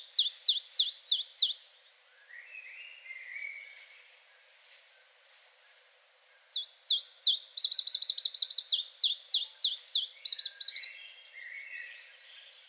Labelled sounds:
Iberian Chiffchaff (Phylloscopus ibericus)
- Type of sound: song